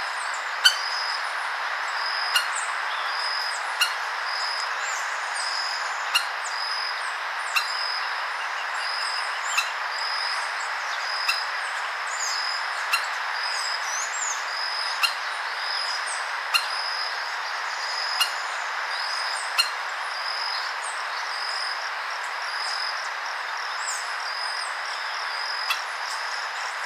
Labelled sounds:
Slaty-breasted Wood Rail (Aramides saracura)